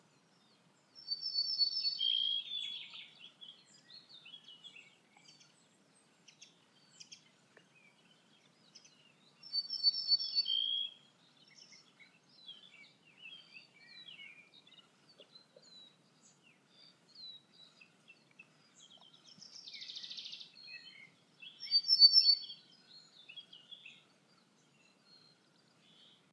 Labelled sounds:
Ortolan Bunting (Emberiza hortulana)
- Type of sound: song
- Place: Oder-Spree (near Friedland), Brandenburg, Germany
- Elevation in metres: 60
- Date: 2021-05-29 08:56